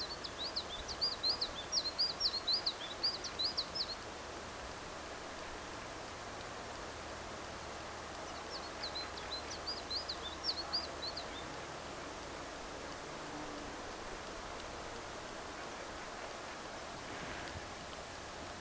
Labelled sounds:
Common Chiffchaff (Phylloscopus collybita)
- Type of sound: song